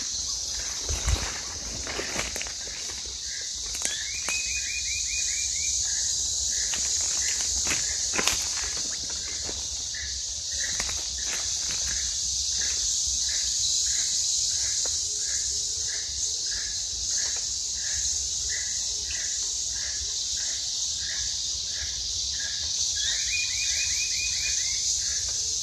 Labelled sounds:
Brownish Twistwing (Cnipodectes subbrunneus)
- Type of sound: song
- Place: Pipeline Road, Soberania NP, Panama
- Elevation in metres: 70
- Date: 2016-07-20 09:45
- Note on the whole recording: This alternate song of Brownish Twistwing is a series of 7 or 8 upslurring/downslurring elements with falling pitch (see also the spectrogram of XC18403, but the song in my recording is less emphatic). There are 5 such series in this recording (0:03, 0:14, 0:33, 0:45, 1:09). The crunching sounds were made by my feet as I approached him as he sang from a perch about 1.5 m from the ground. I started about 7 m from him, and ended at about 5 m. Dense vegetation stopped me from getting any closer